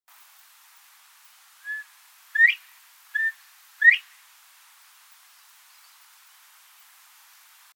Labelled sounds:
Northern Bobwhite (Colinus virginianus)
- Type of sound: song
- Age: adult
- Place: Adams Rd area, Murray, Calloway County, Kentucky, United States
- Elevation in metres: 170
- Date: 2018-06-11 13:30